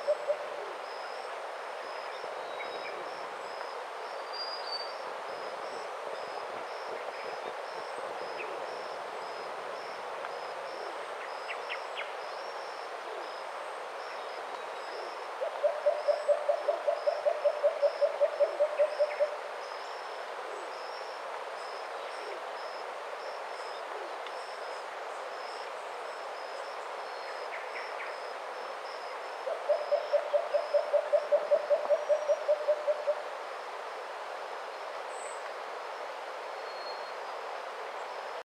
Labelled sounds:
Philippine Coucal (Centropus viridis)
- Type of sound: song